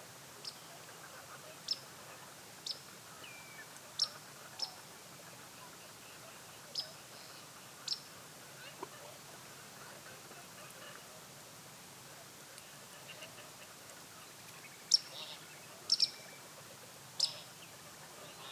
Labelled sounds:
Pied Kingfisher (Ceryle rudis)
- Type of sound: call